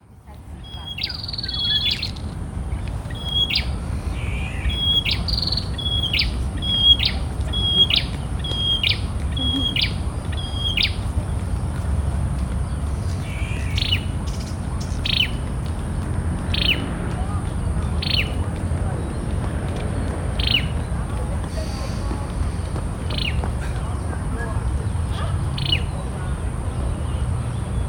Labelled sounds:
Ashy Tailorbird (Orthotomus ruficeps)
- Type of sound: song
- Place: Singapore
- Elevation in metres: 50
- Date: 2021-01-06 07:30